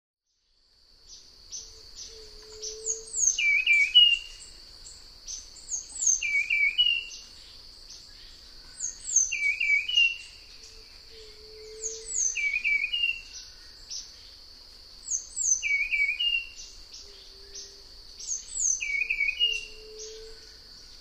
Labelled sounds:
White-breasted Wood Wren (Henicorhina leucosticta)
- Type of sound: song
- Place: RNP Los Tarrales, Suchitepéquez, Guatemala
- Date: 2024-02-11 08:00